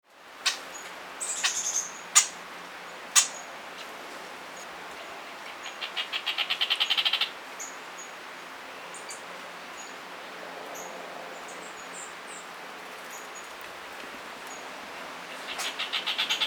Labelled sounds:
Tepui Foliage-gleaner (Syndactyla roraimae)
- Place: Cerro Roraima base camp, Bolivar, Venezuela
- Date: 2010-11-27